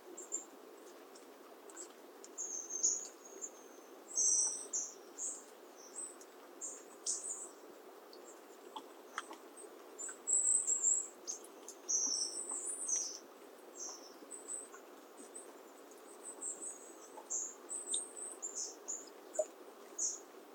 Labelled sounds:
Common Firecrest (Regulus ignicapilla)